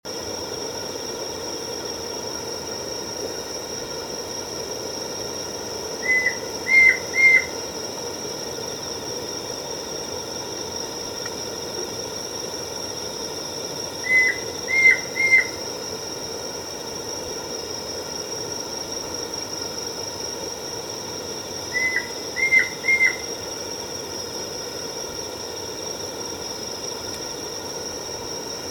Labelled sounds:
White-bellied Antpitta (Grallaria hypoleuca)